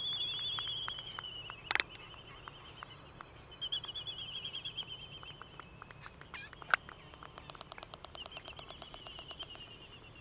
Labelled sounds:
Laysan Albatross (Phoebastria immutabilis)